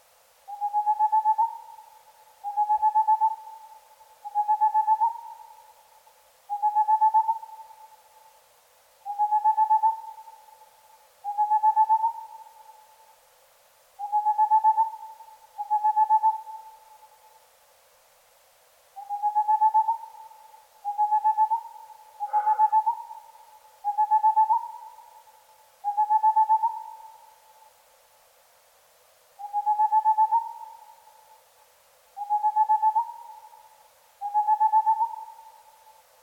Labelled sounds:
Boreal Owl (Aegolius funereus)
- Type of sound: song
- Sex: male
- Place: Gmina Radków (near Kudowa-Zdrój), kłodzki, Województwo dolnośląskie, Poland
- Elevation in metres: 750
- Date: 2019-04-06 22:40